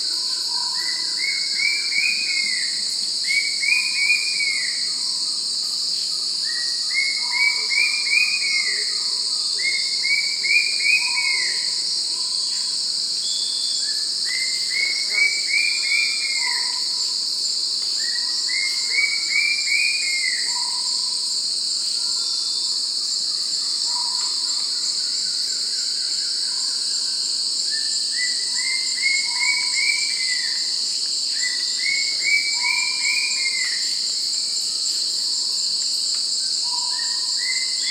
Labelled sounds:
Citron-bellied Attila (Attila citriniventris)
- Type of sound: song